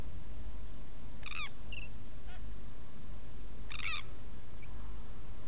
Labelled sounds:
Sandwich Tern (Thalasseus sandvicensis)
- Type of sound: flight call, nocturnal flight call
- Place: Great Britain (near Hunmanby), North Yorkshire, England, United Kingdom
- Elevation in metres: 60
- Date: 2021-07-20 01:09